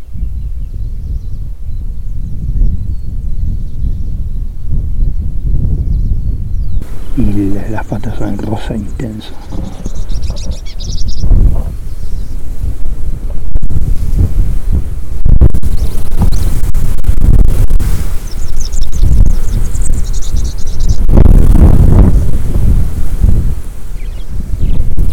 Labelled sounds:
Greater Yellow Finch (Sicalis auriventris)
- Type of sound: song